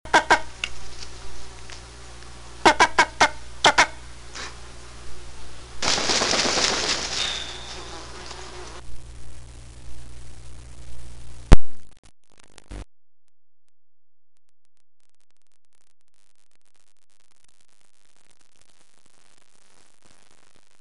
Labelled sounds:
Spanish Imperial Eagle (Aquila adalberti)
- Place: Montes de Toledo (near Los Yébenes), Toledo, Castilla-La Mancha, Spain
- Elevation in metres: 100
- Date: 2020-08-31 12:00